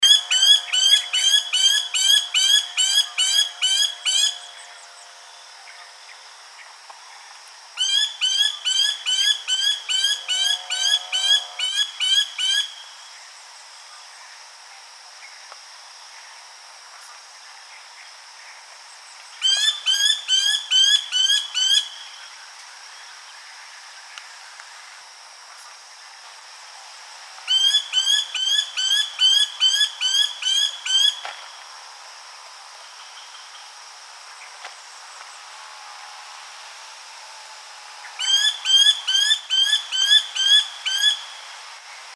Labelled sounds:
Rufous Woodpecker (Micropternus brachyurus)
- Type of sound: song
- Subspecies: badiosus
- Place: Bakalalan-Bario Rd, Sarawak, Indonesia
- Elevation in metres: 1000
- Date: 2014-04-15 15:34
- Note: Same individual as XC208041